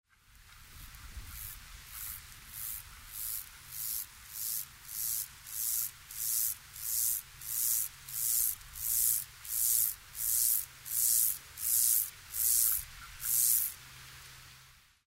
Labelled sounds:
Mottled Grasshopper (Myrmeleotettix maculatus)
- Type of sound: calling song
- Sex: male
- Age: adult
- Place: Irvine dunes, United Kingdom
- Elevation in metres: 10
- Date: 2018-07-08 14:00
- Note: Calling song/stridulation from a male Mottled Grasshopper (Myrmeleotettix maculatus) in rabbit-grazed grassland/heathland behind Marram Grass dune system